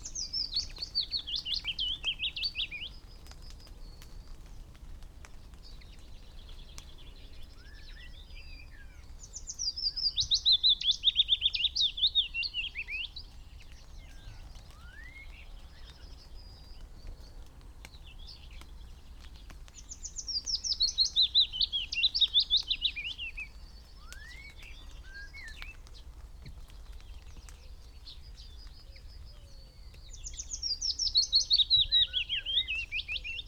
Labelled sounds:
Willow Warbler (Phylloscopus trochilus)
- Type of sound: song